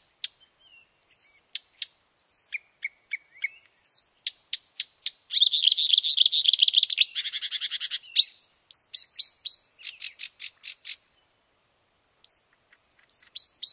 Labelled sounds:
Marsh Warbler (Acrocephalus palustris)